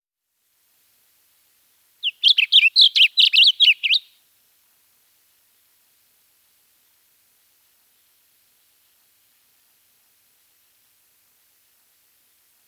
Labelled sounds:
Blue Grosbeak (Passerina caerulea)
- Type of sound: song
- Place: Proctor Valley Rd, San Diego County, California, United States
- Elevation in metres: 170
- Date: 2023-06-14 04:57
- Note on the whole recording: singing at dawn, too dark to see